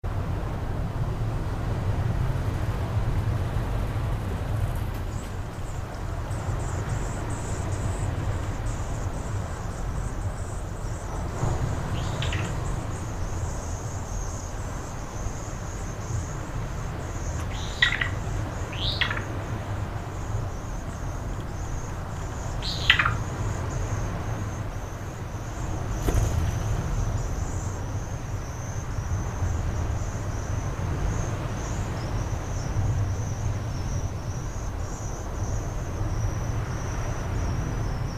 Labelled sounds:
White-rumped Swift (Apus caffer)
- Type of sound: begging call, call
- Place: zona de playa, algeciras, cádiz, andalucía, Spain
- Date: 2016-07-24